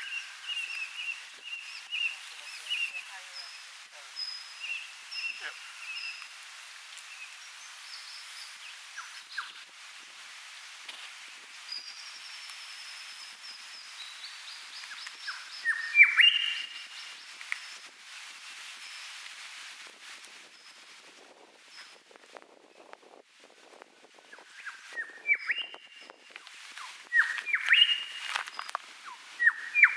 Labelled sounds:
Grey Shrikethrush (Colluricincla harmonica)
- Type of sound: song